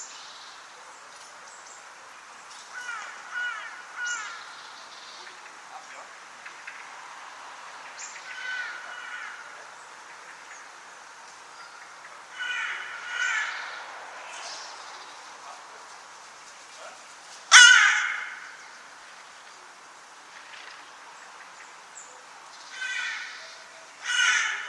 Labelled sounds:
Carrion Crow (Corvus corone)
- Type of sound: flight call
- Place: Langgewann, Heidelberg, Baden-Württemberg, DE, Germany
- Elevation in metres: 110
- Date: 2023-12-02 08:07